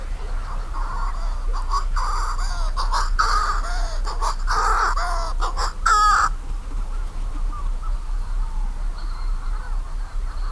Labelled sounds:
Manx Shearwater (Puffinus puffinus)
- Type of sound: flight call
- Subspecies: puffinus
- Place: Marloes and St. Brides, Pembrokeshire, Wales, United Kingdom
- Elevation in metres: 30
- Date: 2016-05-16 04:07
- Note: Manx shearwater flight calls ... not filtered ... open lavalier mics clipped to sandwich box lid on bag ... background noise ... birds leaving their burrows ... time edited from longer recording